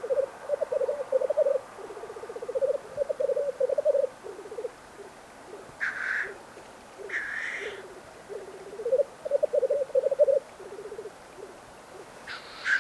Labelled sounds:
Black Grouse (Lyrurus tetrix)